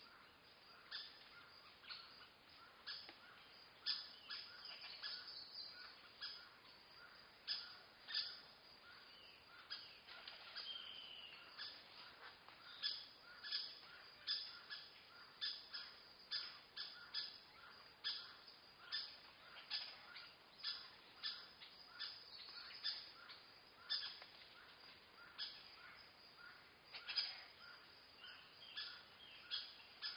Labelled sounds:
Streaked Flycatcher (Myiodynastes maculatus)
- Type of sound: song